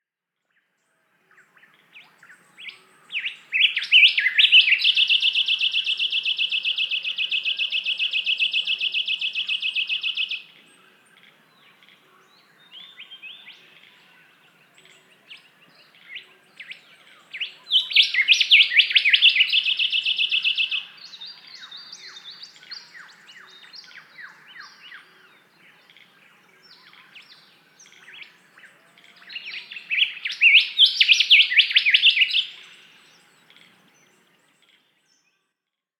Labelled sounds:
Rufous Whistler (Pachycephala rufiventris)
- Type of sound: song
- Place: Dunn's Swamp, Wollemi National Park, New South Wales, Australia
- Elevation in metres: 650
- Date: 2016-10-24 08:00
- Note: Typical song phrases